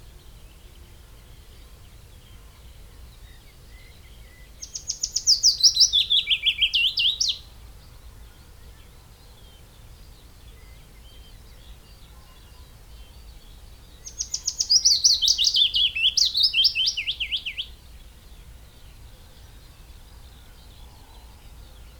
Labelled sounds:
Willow Warbler (Phylloscopus trochilus)
- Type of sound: song